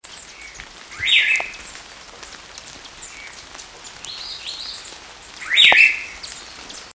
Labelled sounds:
Chestnut-crowned Laughingthrush (Trochalopteron erythrocephalum)
- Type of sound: call
- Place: Vardsey Rhododendrum Sanctuary, Sikkim, India
- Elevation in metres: 2800
- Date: 2009-05-22